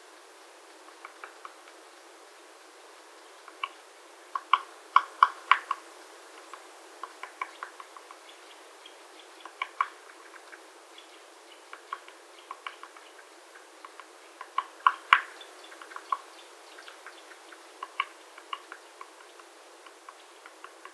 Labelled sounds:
Great Spotted Woodpecker (Dendrocopos major)